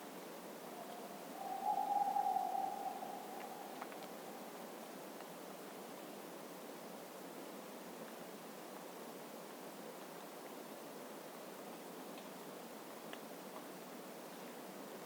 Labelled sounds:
Tawny Owl (Strix aluco)
- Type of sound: song